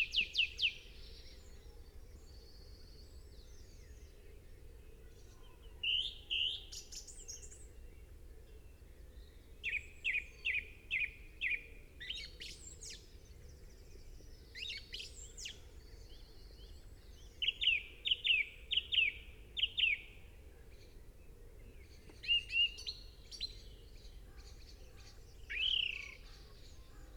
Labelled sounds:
Song Thrush (Turdus philomelos)
- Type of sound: song